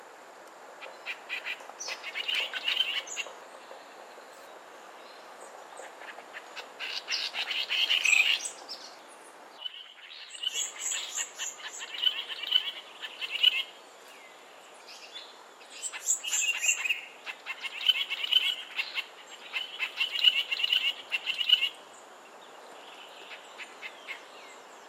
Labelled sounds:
Cape Batis (Batis capensis)
- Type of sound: song
- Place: Port Alfred, Western District, Eastern Cape, South Africa
- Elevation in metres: 80
- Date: 2019-03-30 14:30
- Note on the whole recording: A small flock of Cape Batises calling from the tree canopy overlooking a small stream in autumn